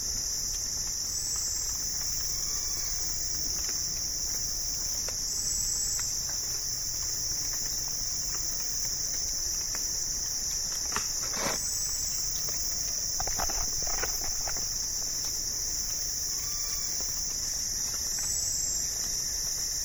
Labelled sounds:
Red-and-black Thrush (Geokichla mendeni)